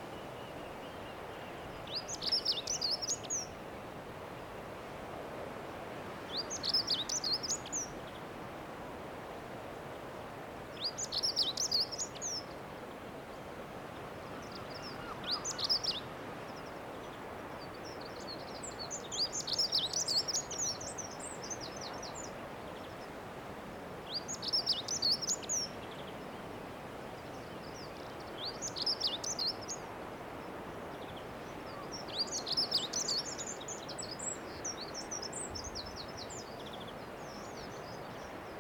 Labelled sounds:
Dunnock (Prunella modularis)
- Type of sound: song